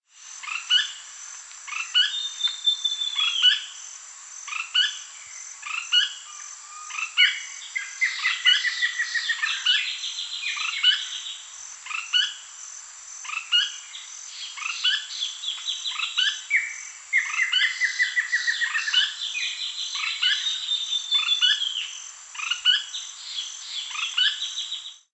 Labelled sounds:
Chestnut-throated Spinetail (Synallaxis cherriei)
- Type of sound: song
- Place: Amazon Manu Lodge, Madre de Dios, Peru
- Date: 2009-07-23 08:30
- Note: ID certainty 100%. (Archiv. tape 543 side A track 136 seq. A)